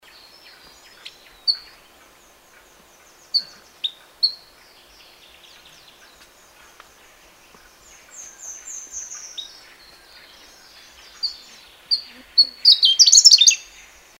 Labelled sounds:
Souimanga Sunbird (Cinnyris sovimanga)
- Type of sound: call, song
- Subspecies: apolis
- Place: Parc Mosa, Ifaty, Toliara, Madagascar
- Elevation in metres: 20
- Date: 2013-11-28 11:00